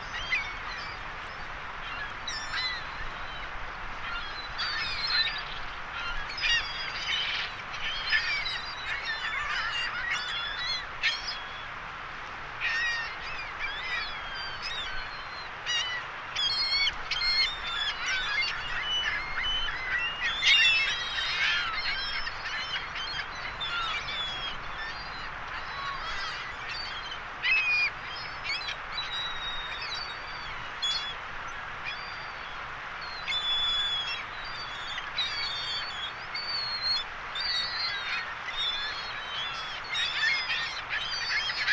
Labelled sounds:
Ring-billed Gull (Larus delawarensis)